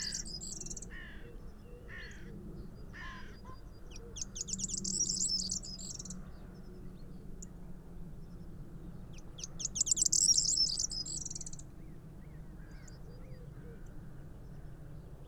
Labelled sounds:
Corn Bunting (Emberiza calandra)
- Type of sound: song